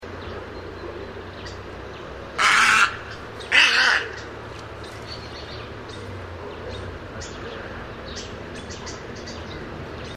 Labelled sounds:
Little Egret (Egretta garzetta)
- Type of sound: flight call
- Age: adult
- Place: Embassament d'Utxesa-Secà, Segrià, Catalunya, Spain
- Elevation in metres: 150
- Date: 2020-08-26 10:00